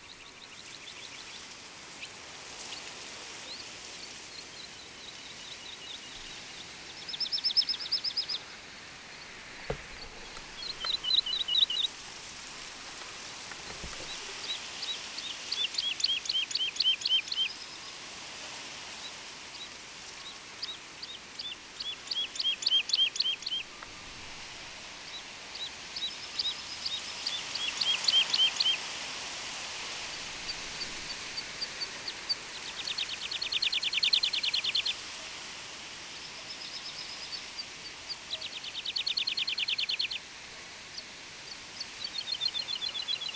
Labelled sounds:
Woodlark (Lullula arborea)
- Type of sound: song